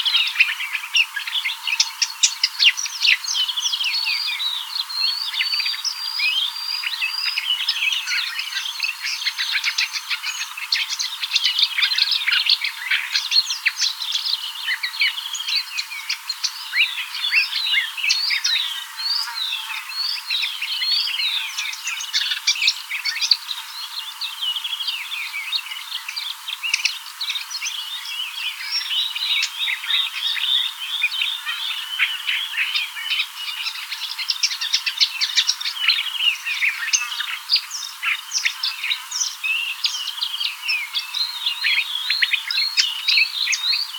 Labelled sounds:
Marsh Warbler (Acrocephalus palustris)
- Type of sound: song